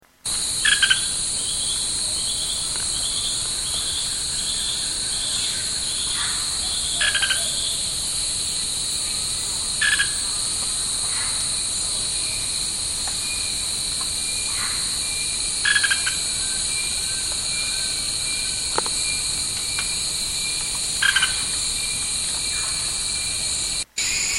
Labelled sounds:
Flammulated Bamboo Tyrant (Hemitriccus flammulatus)
- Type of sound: song
- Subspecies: flammulatus
- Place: Peru Sachavacayoc Lodge, Tambopata, Peru
- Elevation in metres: 270
- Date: 2003-10-06 8:20